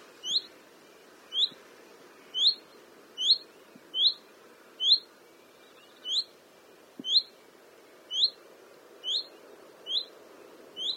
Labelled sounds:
Common Redstart (Phoenicurus phoenicurus)
- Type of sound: call